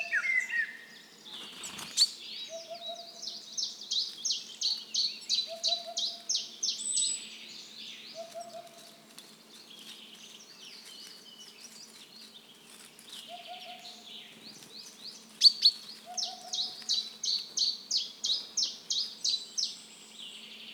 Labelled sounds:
Eurasian Hoopoe (Upupa epops)